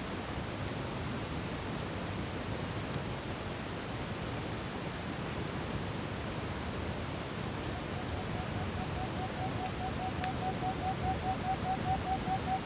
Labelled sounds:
Rufescent Screech Owl (Megascops ingens)
- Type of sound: song